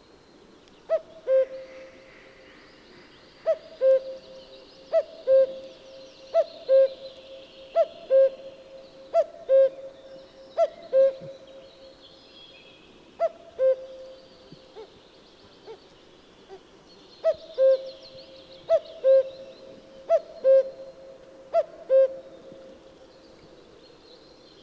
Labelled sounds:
Common Cuckoo (Cuculus canorus)